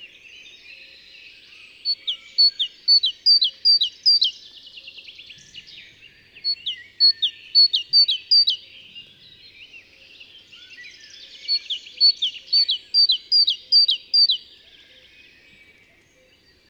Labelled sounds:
Great Tit (Parus major)
- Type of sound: song